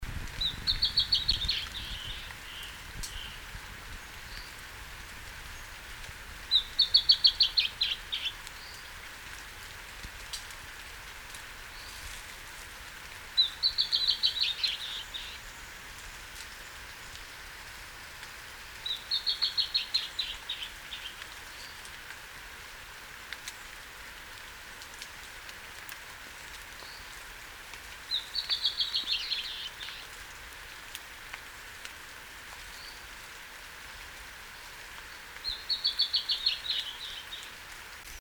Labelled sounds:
Bertoni's Antbird (Drymophila rubricollis)
- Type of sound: song
- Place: Parque Nacional Itatiaia (Hotel Simon), Rio de Janeiro, Brazil
- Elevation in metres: 1080
- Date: 2004-02-25